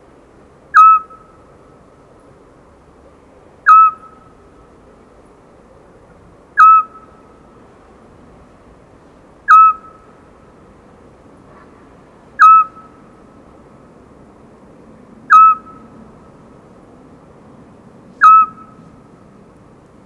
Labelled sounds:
Eurasian Scops Owl (Otus scops)
- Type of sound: song